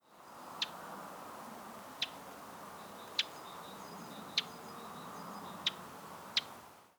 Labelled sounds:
Eastern Subalpine Warbler (Curruca cantillans)
- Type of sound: call
- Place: Bournazel, Tarn, Occitanie, France
- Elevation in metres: 320
- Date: 2017-04-09 17:45
- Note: Same bird as XC385178. High-pass filter (500Hz, 6dB)